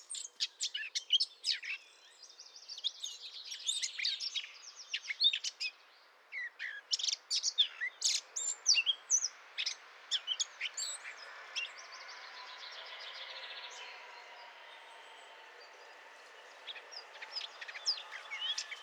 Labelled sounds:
Eurasian Blackcap (Sylvia atricapilla)